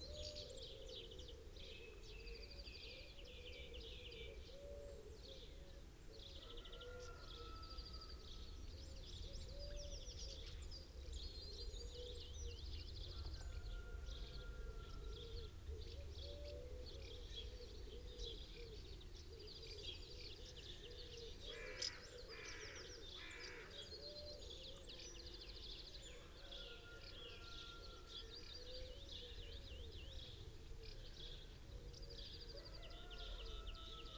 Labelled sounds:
Common House Martin (Delichon urbicum)
- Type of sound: flight call